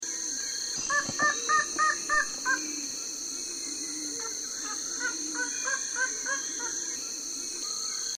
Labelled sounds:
New Guinea Scrubfowl (Megapodius decollatus)
- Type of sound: call
- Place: Taja, Papua, Indonesia
- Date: 2009-07-15
- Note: female call on juvenils